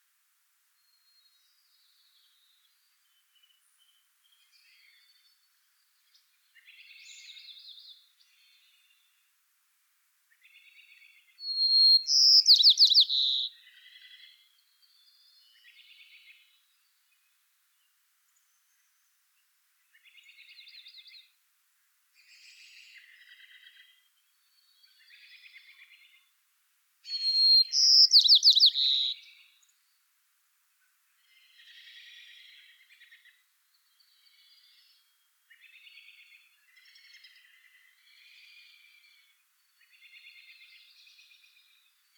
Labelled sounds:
White-crowned Sparrow (Zonotrichia leucophrys)
- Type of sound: song